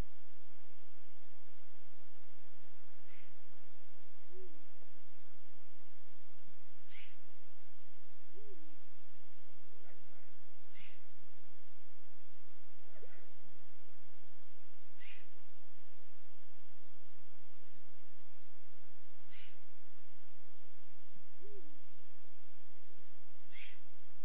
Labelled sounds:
Eurasian Eagle-Owl (Bubo bubo)